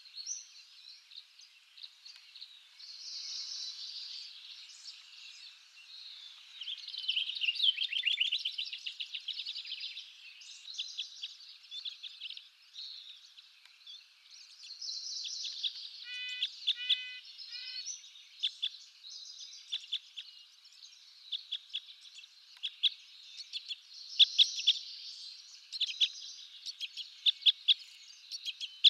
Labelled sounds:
Cassia Crossbill (Loxia sinesciuris)